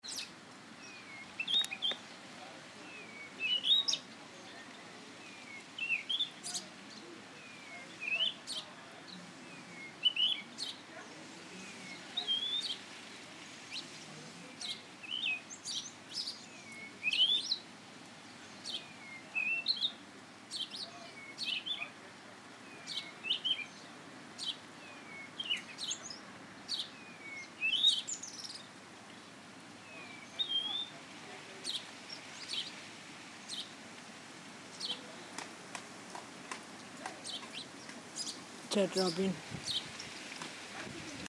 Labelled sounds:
Cape Robin-Chat (Cossypha caffra)
- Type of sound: call
- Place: Amanzi Trails River Adventures (near Noordoewer), Karas Region, Namibia
- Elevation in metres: 150
- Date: 2019-11-10 13:00